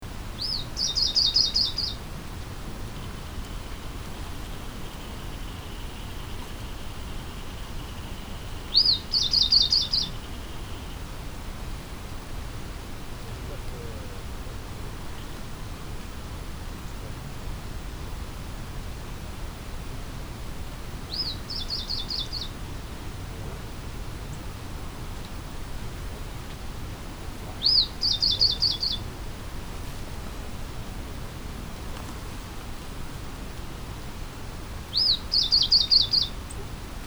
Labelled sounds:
Yellow-breasted Brushfinch (Atlapetes latinuchus)
- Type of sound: song
- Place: Bosque Paja Blanca, Chotas, Cajamarca, Peru
- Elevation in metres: 2700
- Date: 2008-08-05 8:00